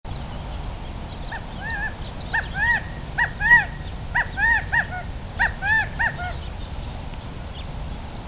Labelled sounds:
Gambel's Quail (Callipepla gambelii)
- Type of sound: call
- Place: Skyline Belair Estates, Pima County, Arizona, United States
- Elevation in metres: 850
- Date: 2020-09-11 07:00